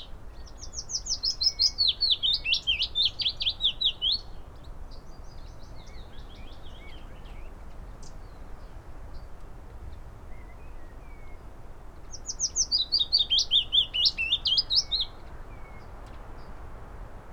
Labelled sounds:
Willow Warbler (Phylloscopus trochilus)
- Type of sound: song